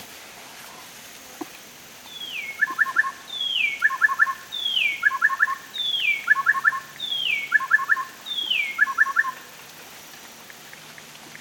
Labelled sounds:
Moustached Wren (Pheugopedius genibarbis)
- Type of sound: song
- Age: adult
- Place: Sinop, Mato Grosso, Rio azul, Brazil
- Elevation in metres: 320
- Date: 2023-02-17 7:40
- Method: in the hand